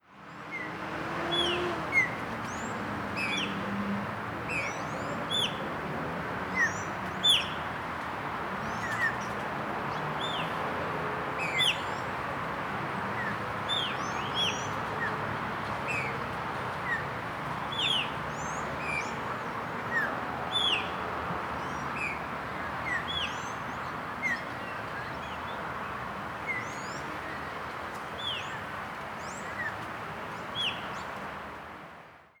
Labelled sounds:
Chopi Blackbird (Gnorimopsar chopi)
- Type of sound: song
- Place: Jardin Botanico Santa Cruz, Bolivia
- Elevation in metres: 400
- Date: 2015-09-12 18:00